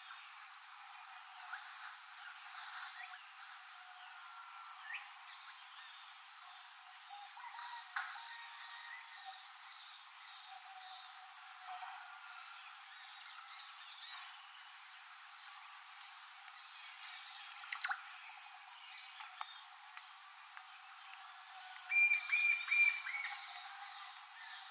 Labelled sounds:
Cream-colored Woodpecker (Celeus flavus)
- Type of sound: call